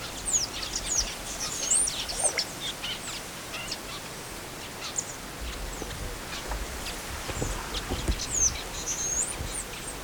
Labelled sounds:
Kilombero Weaver (Ploceus burnieri)
- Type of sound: call
- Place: Kilombero river (sailing on the river), near Ifakara bridge, Ulanga, Morogoro Region, Tanzania
- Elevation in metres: 245
- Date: 2019-06-29 09:12